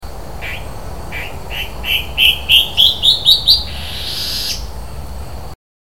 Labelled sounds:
Saturnine Antshrike (Thamnomanes saturninus)
- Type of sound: song
- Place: Alta Floresta, Mato Grosso, Brazil
- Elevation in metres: 260
- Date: 2013-10-10 09:00